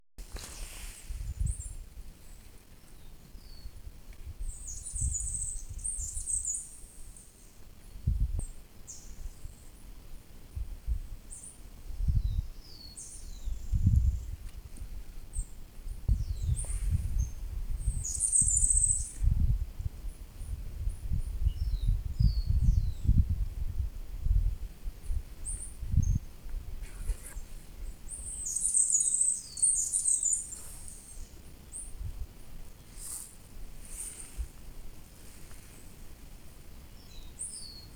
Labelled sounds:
Slaty Finch (Haplospiza rustica)
- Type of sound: song, llamado
- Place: Herveo, Tolima, Colombia
- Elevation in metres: 2600
- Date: 2021-10-13 08:30